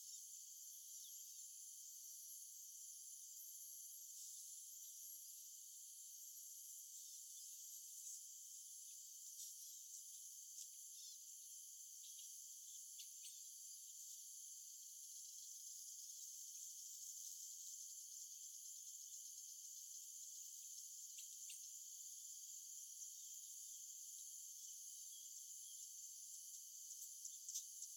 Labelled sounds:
Lanceolated Warbler (Locustella lanceolata)
- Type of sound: subsong